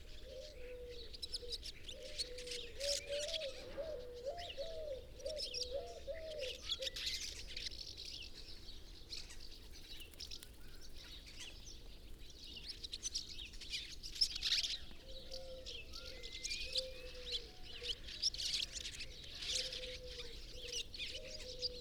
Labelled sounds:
Barn Swallow (Hirundo rustica)